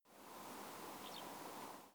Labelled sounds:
Eurasian Skylark (Alauda arvensis)
- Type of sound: nocturnal flight call
- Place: Vielsalm, Luxembourg, Wallonie, Belgium
- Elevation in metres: 600
- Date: 2020-10-02 23:55
- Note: Editing: +10 db